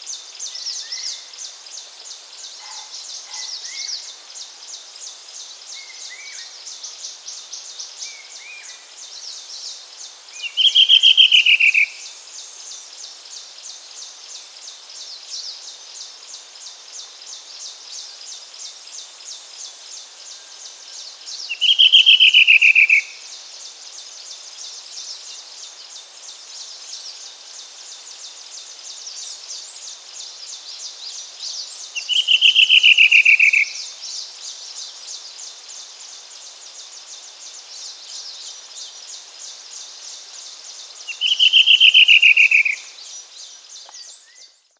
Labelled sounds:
Red-flanked Bluetail (Tarsiger cyanurus)
- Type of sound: song